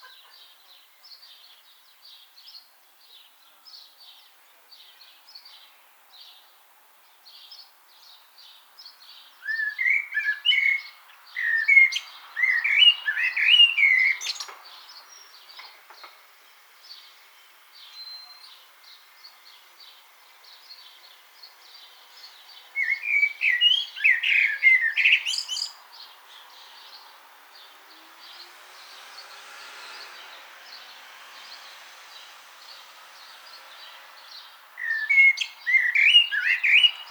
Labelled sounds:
Common Blackbird (Turdus merula)
- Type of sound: song